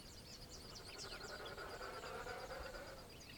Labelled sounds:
South American Snipe (Gallinago paraguaiae)
- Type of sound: flight call
- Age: adult
- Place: Cañada de las Ovejas, Colón, Entre Ríos, Argentina
- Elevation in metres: 30
- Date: 2022-10-01 09:00